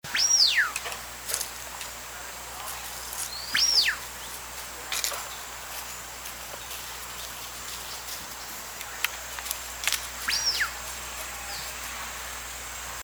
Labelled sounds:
Bare-faced Curassow (Crax fasciolata)
- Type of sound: call
- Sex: male
- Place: Cristalino Jungle Lodge-grounds, Alta Floresta, Mato Grosso, Brazil
- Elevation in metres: 240
- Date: 2018-08-01 17:00
- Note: About 20ft away in grassy yard near forest edge